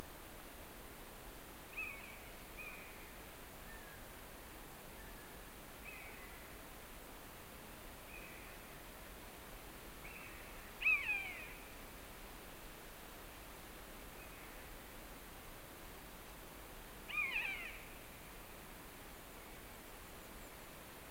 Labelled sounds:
Common Buzzard (Buteo buteo)
- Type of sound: call
- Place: Dubrava, Brescki rajon, Brest Region, Belarus
- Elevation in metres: 160
- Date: 2021-09-27 07:47